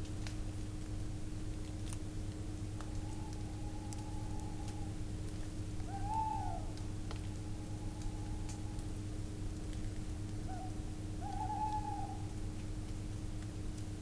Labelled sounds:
Tawny Owl (Strix aluco)
- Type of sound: call